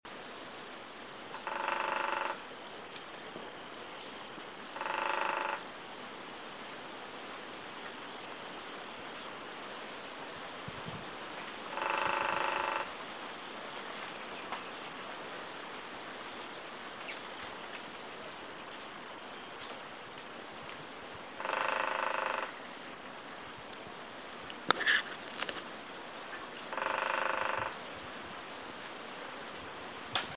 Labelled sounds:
Smoky-brown Woodpecker (Leuconotopicus fumigatus)
- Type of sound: drumming
- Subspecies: fumigatus
- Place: Wildsumaco, 5km NW Guagua Sumaco, Napo, Ecuador
- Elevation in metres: 1450
- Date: 2010-01-19 9:40
- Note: Not seen, but matches other recordings